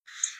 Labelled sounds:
Little Bunting (Emberiza pusilla)
- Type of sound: call
- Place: Noordwijk, Noordwijk, Zuid-Holland, Netherlands
- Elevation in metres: 0
- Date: 2017-02-06 13:33